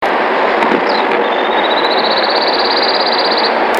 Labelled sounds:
Foothill Elaenia (Myiopagis olallai)
- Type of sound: song
- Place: Bombuscaro, Zamora-Chinchipe, Ecuador
- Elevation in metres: 900
- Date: 2003-02-21 08:00